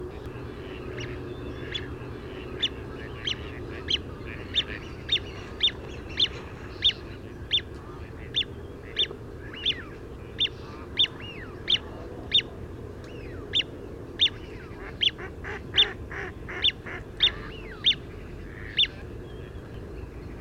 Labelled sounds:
Great Crested Grebe (Podiceps cristatus)
- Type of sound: call
- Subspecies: cristatus
- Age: juvenile
- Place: Oudewater, Oudewater, Utrecht, Netherlands
- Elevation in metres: 0
- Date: 2021-09-18 09:17